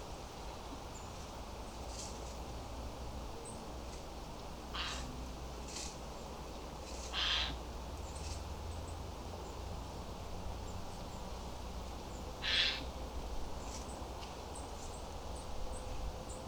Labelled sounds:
Eurasian Jay (Garrulus glandarius)